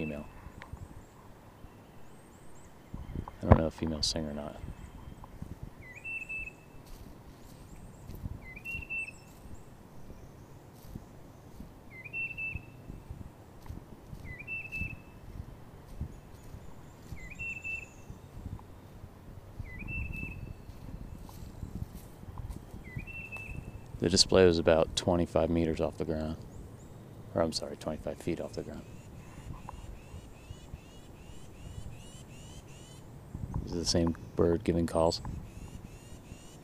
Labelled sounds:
Tufted Titmouse (Baeolophus bicolor)